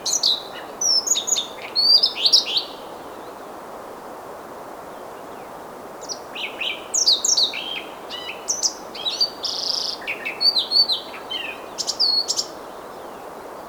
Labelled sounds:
Siberian Rubythroat (Calliope calliope)